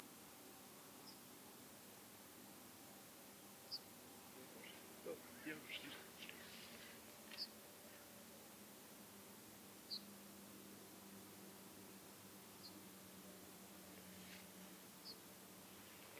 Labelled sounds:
Yellowhammer (Emberiza citrinella)
- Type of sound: flight call
- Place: Kalmthout, Antwerpen, Vlaanderen, Belgium
- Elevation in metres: 20
- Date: 2020-11-04 08:00